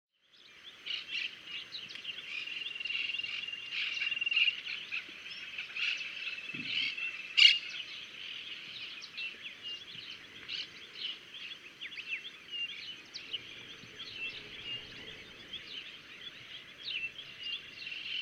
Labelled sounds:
Spotted Nothura (Nothura maculosa)
- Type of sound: song
- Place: Miramar west side, Córdoba, Argentina
- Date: 2013-10-27 16:00